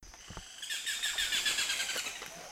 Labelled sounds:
Olive-backed Woodpecker (Gecinulus rafflesii)
- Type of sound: call
- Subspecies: dulitensis
- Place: Sabah; Danum Valley Conservation Area, Malaysia
- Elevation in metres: 550
- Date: 2018-02-23 07:30